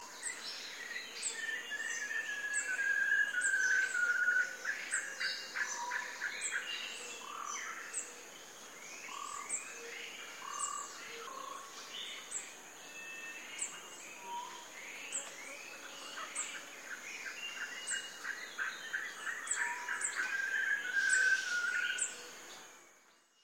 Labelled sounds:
Red-tailed Bristlebill (Bleda syndactylus)
- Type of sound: song
- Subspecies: syndactylus
- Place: Forêt classée du Mont Tonkoui, Man, Montagnes District, Ivory Coast
- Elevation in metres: 1100
- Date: 2022-01-26 11:30